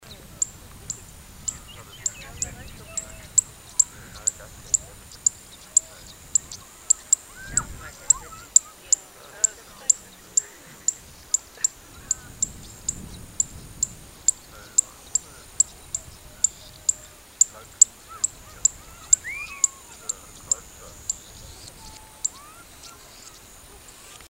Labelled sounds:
Madagascar Cisticola (Cisticola cherina)
- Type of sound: song
- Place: Isalo National Park, Isalo, Madagascar
- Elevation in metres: 800
- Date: 2013-11-09 07:00